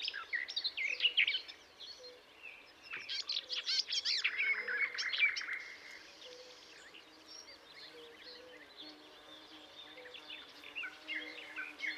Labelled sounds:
Garden Warbler (Sylvia borin)
- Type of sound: song